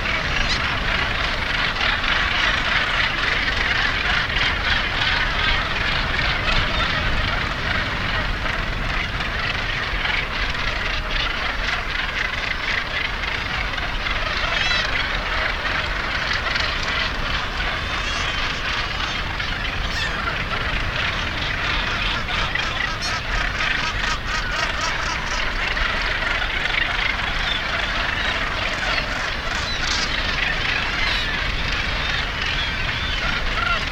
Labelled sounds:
Northern Gannet (Morus bassanus)